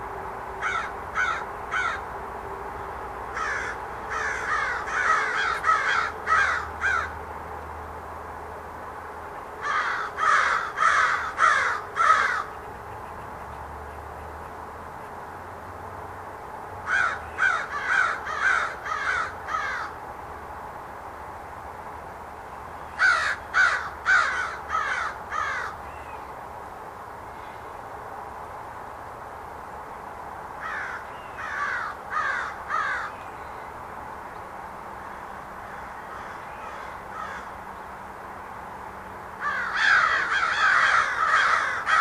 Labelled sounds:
American Crow (Corvus brachyrhynchos)
- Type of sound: call